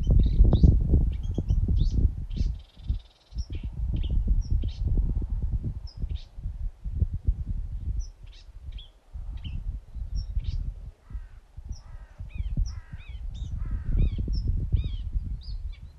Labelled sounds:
Marsh Warbler (Acrocephalus palustris)
- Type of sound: song